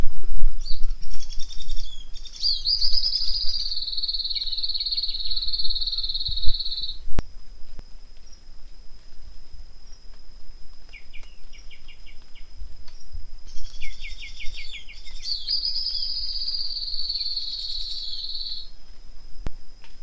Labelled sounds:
Grey Elaenia (Myiopagis caniceps)
- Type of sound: song
- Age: adult
- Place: Santa Rita do Novo Destino, Goiás, Chácara Jayrson, Brazil
- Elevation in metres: 500
- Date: 2021-01-04 6:24